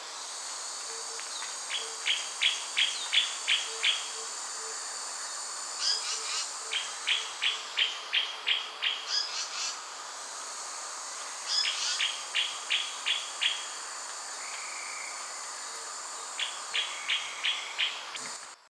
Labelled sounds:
Blue-mantled Crested Flycatcher (Trochocercus cyanomelas)
- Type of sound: song